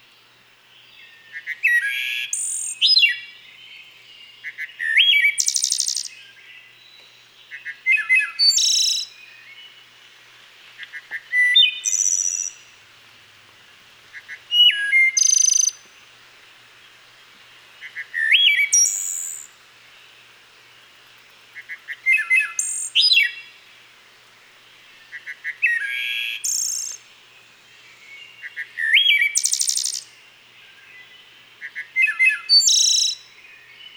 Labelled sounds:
Wood Thrush (Hylocichla mustelina)
- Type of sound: dawn song